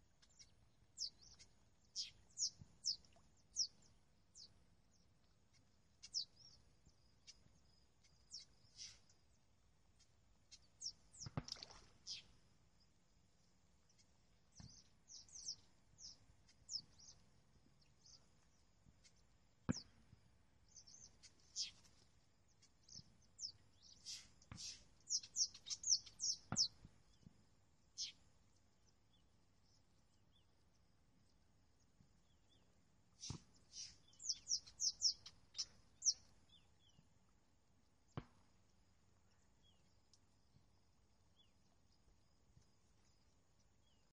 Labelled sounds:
Black-headed Weaver (Ploceus melanocephalus)